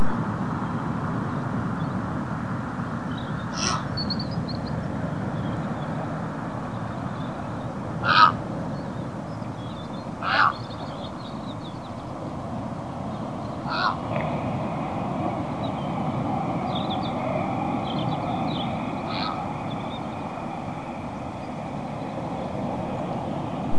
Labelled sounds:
Little Egret (Egretta garzetta)
- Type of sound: nocturnal flight call
- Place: Ireland (near Ballyvoge), Cork, County Cork, Ireland
- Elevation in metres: 50
- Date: 2021-09-20 05:30